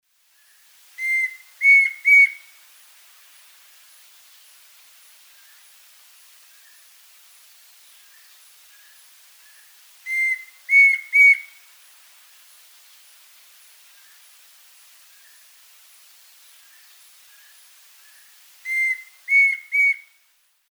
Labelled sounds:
White-bellied Antpitta (Grallaria hypoleuca)
- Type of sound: song
- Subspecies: castanea
- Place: Napo: 'Cabañas San Isidro', 1-2 km SW Cosanga, Ecuador
- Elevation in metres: 2050